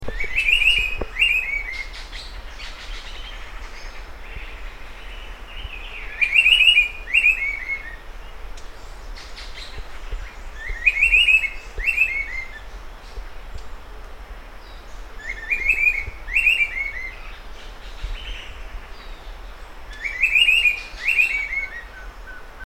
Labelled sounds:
Bright-rumped Attila (Attila spadiceus)
- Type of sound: song
- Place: Chiapas, Mexico
- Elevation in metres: 320
- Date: 2013-02-22 18:00